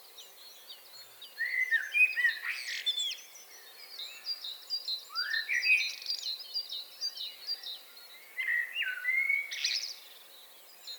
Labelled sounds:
Common Blackbird (Turdus merula)